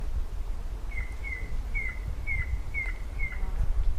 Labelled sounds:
Cajamarca Antpitta (Grallaria cajamarcae)
- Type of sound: song
- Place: Cajamarca, Peru
- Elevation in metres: 2500
- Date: 2006-10-04 12:30
- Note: Bird spontaneously called but could only catch one phrase unfortunately. In natural vegetation